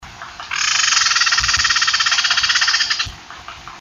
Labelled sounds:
Rufous-necked Foliage-gleaner (Syndactyla ruficollis)
- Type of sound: call
- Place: Pozo del Pato, Peru
- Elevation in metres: 700
- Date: 2007-12-13 9:00